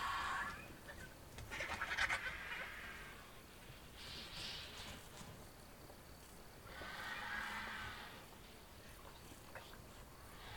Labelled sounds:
Griffon Vulture (Gyps fulvus)
- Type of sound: call